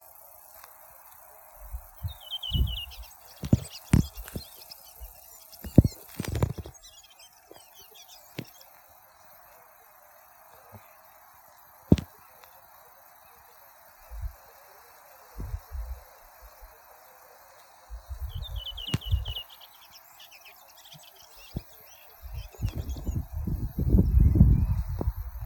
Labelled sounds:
Redwing (Turdus iliacus)
- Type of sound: song
- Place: Unst, Shetland, United Kingdom
- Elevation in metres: 20
- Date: 2022-06-13 18:00